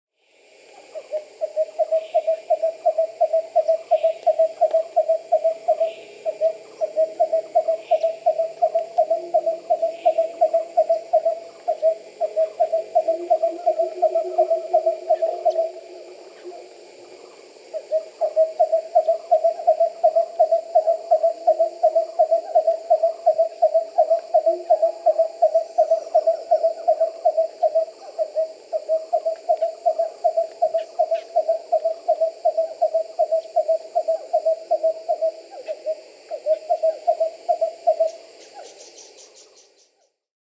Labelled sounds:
Golden-whiskered Barbet (Psilopogon chrysopogon)
- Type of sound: song
- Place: Base of Old road to Fraser's Hill. The Gap, Pahang, Malaysia
- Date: 2014-05-27 08:30